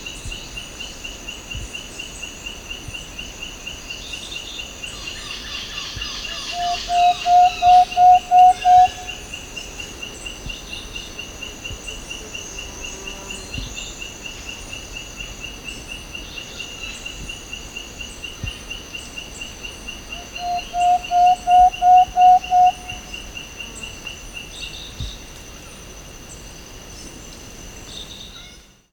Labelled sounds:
Thrush-like Antpitta (Myrmothera campanisona)
- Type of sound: song